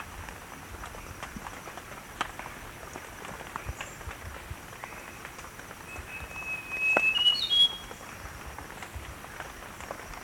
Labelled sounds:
Shade Bush Warbler (Horornis parens)
- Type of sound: song